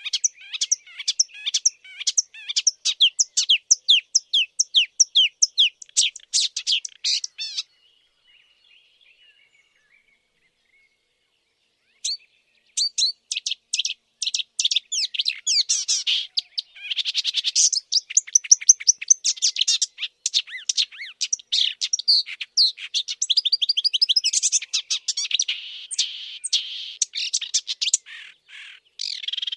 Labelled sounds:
Marsh Warbler (Acrocephalus palustris)
- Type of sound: song